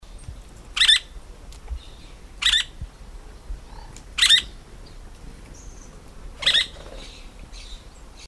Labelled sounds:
Yellow-fronted Woodpecker (Melanerpes flavifrons)
- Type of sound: Call
- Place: Parque Nacional Itatiaia (Hotel Simon), Rio de Janeiro, Brazil
- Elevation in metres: 1080
- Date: 2004-02-19